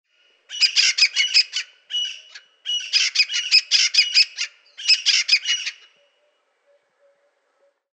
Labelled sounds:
Crested Francolin (Ortygornis sephaena)
- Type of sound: song
- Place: Sof Omar, Ethiopia
- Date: 2015-12-11 11:00